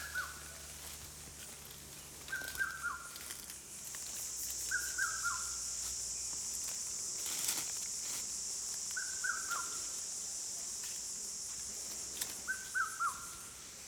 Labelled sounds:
Red-chested Cuckoo (Cuculus solitarius)
- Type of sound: song
- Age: adult
- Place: Bakoumba, Lekoko, Haut-Ogooue, Gabon
- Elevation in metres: 600
- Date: 2022-12-17 17:00